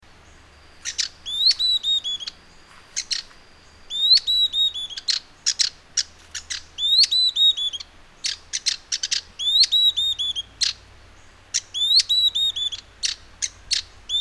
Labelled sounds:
Brown-capped Tyrannulet (Ornithion brunneicapillus)
- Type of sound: call, song
- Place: Buenaventura Reserve, El Oro, Ecuador
- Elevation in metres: 1400
- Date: 2012-01-20 11:00
- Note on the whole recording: agitated song in response to playback